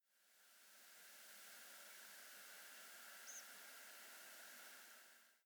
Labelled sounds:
Tree Pipit (Anthus trivialis)
- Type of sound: flight call
- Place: Tychy Hetmańska (near Tychy), Tychy, śląskie, Poland
- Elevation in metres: 260
- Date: 2019-10-03 23:12